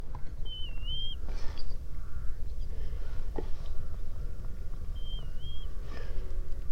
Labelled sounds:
Grey Plover (Pluvialis squatarola)
- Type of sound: flight call
- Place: Tacumshin Lake (East End), County Wexford, Ireland
- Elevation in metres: 0
- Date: 2022-08-07 09:00